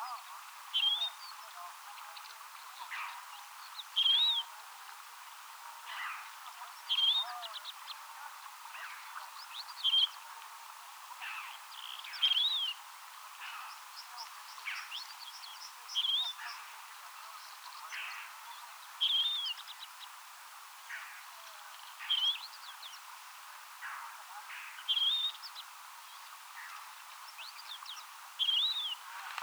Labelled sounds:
African Crimson-winged Finch (Rhodopechys alienus)
- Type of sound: call
- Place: Oukaimeden, Al Haouz, Marrakesh-Safi, Morocco
- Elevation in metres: 2700
- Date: 2024-03-16 08:30
- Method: in the hand
- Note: bird standing on the chairlift line